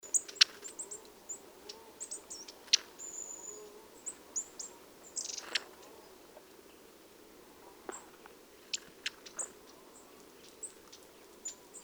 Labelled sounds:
Long-tailed Tit (Aegithalos caudatus)
- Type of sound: call
- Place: Serra de Castelltallat, Catalonia, Spain
- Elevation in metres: 750
- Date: 2017-12-21 11:40